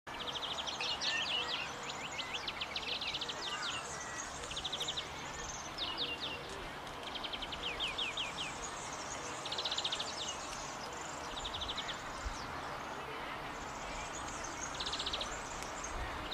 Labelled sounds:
Willow Warbler (Phylloscopus trochilus)
- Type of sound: subsong
- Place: parque del alamillo, sevilla, andalucía, Spain
- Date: 2015-05-10